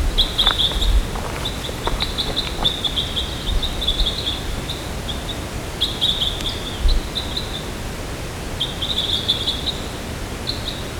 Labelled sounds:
Red Crossbill (Loxia curvirostra)
- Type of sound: call
- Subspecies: stricklandi
- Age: adult
- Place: Mesa Campanero, Yécora, Sonora, Mexico
- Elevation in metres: 2100
- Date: 2022-08-06 06:30